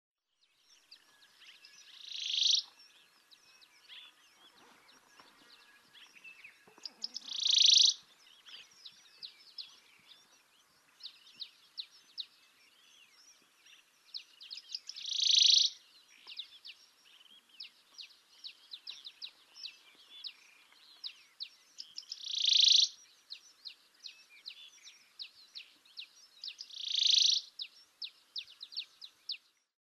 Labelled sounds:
Wailing Cisticola (Cisticola lais)
- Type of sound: song
- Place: Sani Pass road, Kwazulu-Natal, South Africa
- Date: 2014-10-28 09:00